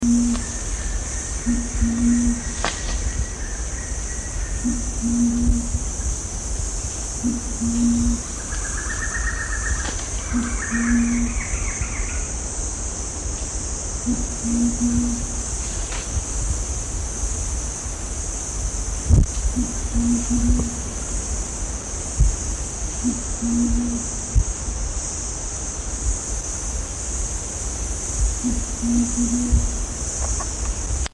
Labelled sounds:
Goliath Imperial Pigeon (Ducula goliath)
- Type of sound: call
- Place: Parc Provincial de La Riviere bleue, New Caledonia, France
- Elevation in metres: 550
- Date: 1998-12-12 09:00